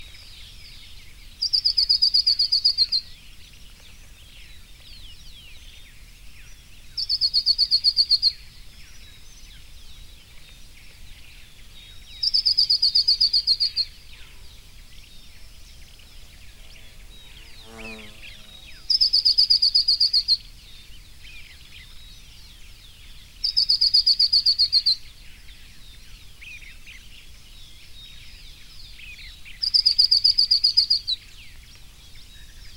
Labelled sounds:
Tropical Gnatcatcher (Polioptila plumbea)
- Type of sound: song
- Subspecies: atricapilla
- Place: Canudos, Bahia, Brazil
- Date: 2004-01-26 05:15
- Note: ID certainty 100%. (Archiv. tape 301 side B track 32 seq. A)